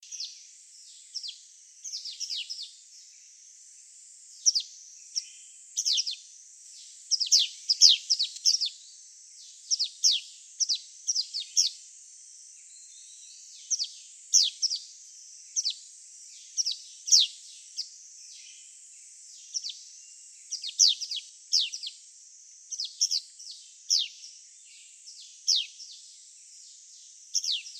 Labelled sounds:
Scaly-crowned Babbler (Malacopteron cinereum)
- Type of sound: call
- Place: Choam Ksant, Preah Vihear, Cambodia
- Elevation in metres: 110
- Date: 2015-03-07 11:00